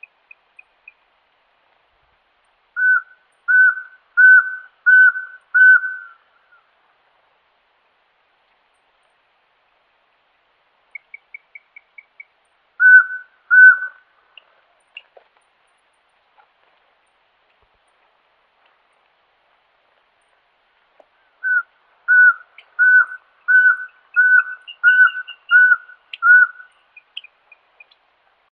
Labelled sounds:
Yungas Pygmy Owl (Glaucidium bolivianum)
- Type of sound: song